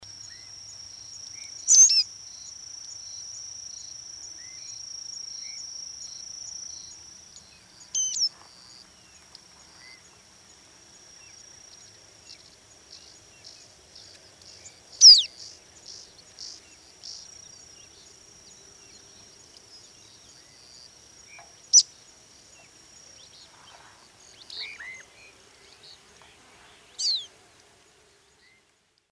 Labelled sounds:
Pearly-bellied Seedeater (Sporophila pileata)
- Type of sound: call
- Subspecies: pileata
- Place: Itirapina, SP, Brazil
- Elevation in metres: 750
- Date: 2002-12-20 08:09
- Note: Same place. Various different calls by the same male as in #12